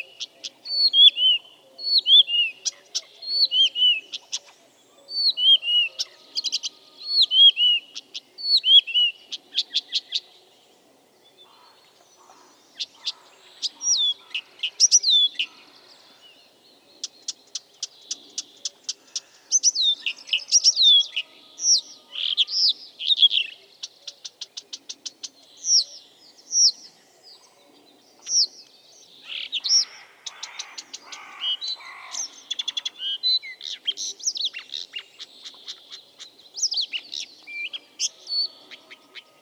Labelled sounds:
Blyth's Reed Warbler (Acrocephalus dumetorum)
- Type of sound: song